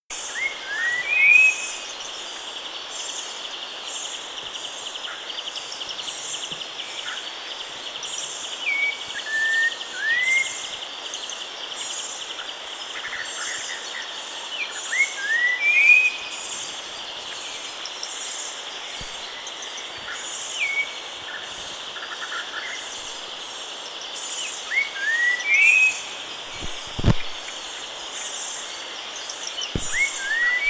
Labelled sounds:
Tanzanian Illadopsis (Illadopsis distans)
- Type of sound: call, song
- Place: Bezo_camp_site_Kimbola-general-area_ past UbiriVillage_South_Ukingu_(aka_Nguru)_Tanzania, Tanzania
- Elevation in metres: 990
- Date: 2021-09-04 06:25
- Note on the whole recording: The XC736645 recording was recorded in the morning the day before at a roost. This recording is recorded from exact the same spot (24 hours later), therefore assuming the same group of birds Some 50 m away a more quite roost of birds, the do however seems to respond to each other